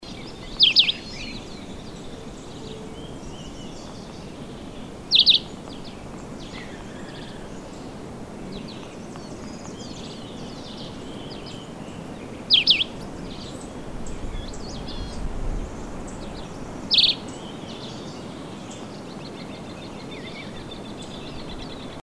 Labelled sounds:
Chivi Vireo (Vireo chivi)
- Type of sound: song
- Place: Santiago del Estero: Destacamento El Guayacán, PN Copo, Argentina
- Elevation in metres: 180
- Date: 2021-11-14 11:44